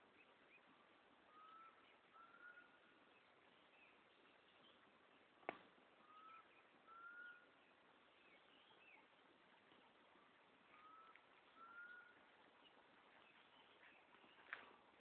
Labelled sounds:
Black Cuckoo (Cuculus clamosus)
- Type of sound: call
- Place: Mbombela (near Nelspruit), Ehlanzeni, Mpumalanga, South Africa
- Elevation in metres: 750
- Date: 2013-11-23 08:00
- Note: Loooong carrying sound